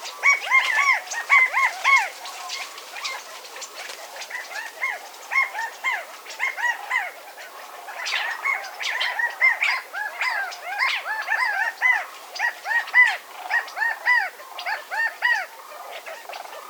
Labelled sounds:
California Quail (Callipepla californica)